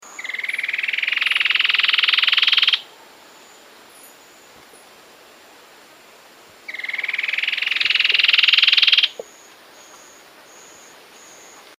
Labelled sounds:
Cherrie's Antwren (Myrmotherula cherriei)
- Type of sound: song
- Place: Junglaven Lodge, Amazonas, Venezuela
- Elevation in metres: 120
- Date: 2009-03-10